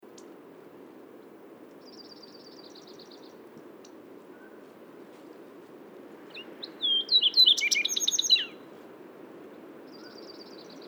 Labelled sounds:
Thick-billed Fox Sparrow (Passerella megarhyncha)
- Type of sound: song
- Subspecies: brevicauda
- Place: near Goat Mtn, Colusa County, California, United States
- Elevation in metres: 1700
- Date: 2020-06-15 08:12